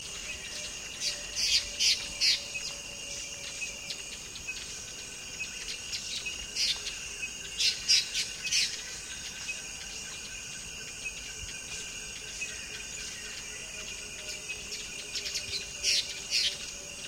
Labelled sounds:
Red-vented Malimbe (Malimbus scutatus)
- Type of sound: call
- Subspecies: scutatus
- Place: Parc National d'Azagny, Ivory Coast
- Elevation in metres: 10
- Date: 2016-07-05 07:00
- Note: Calls from a group of about 6 birds, foraging on the edge of the forest, with Ploceus tricolor